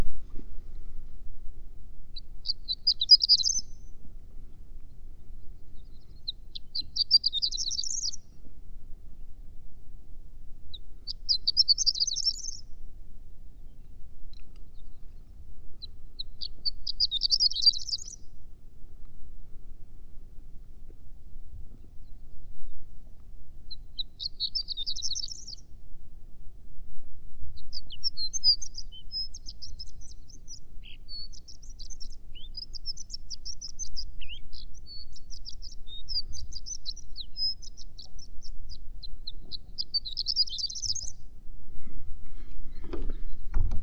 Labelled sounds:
Horned Lark (Eremophila alpestris)
- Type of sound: song
- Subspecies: brandti
- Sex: male
- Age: adult
- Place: Lamaiin Hiid, Saixan-Ovoo, Dundgovi, Mongolia
- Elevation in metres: 1300
- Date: 2023-05-28 06:22